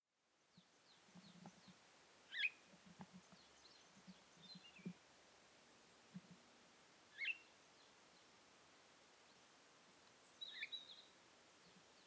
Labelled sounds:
Tenerife Blue Chaffinch (Fringilla teydea)
- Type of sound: call
- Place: Abona (near Vilaflor), Santa Cruz de Tenerife, Canarias, Spain
- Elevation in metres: 1800
- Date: 2016-04-10 10:00
- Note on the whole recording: ZOOM H2n, High Pass Filter 1500hz 6db